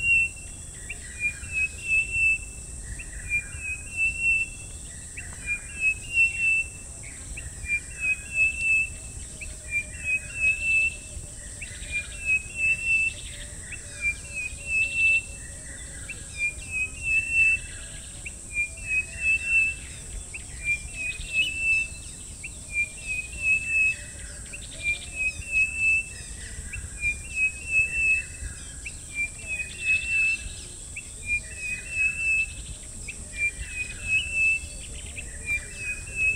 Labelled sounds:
Orange-breasted Bushshrike (Chlorophoneus sulfureopectus)
- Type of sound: song